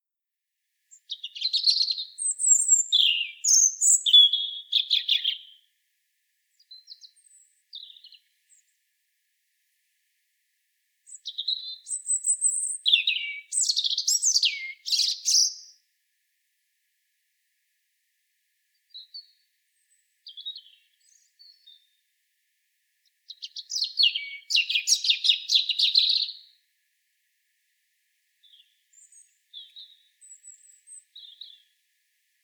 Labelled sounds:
European Robin (Erithacus rubecula)
- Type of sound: song
- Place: Essen-Werden, Ruhrgebiet, Nordrhein-Westfalen, Germany
- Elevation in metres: 90
- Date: 2016-02-06 06:40